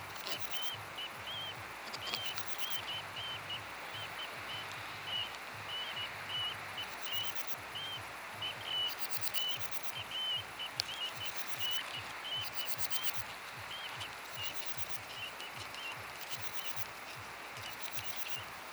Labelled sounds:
Dunlin (Calidris alpina)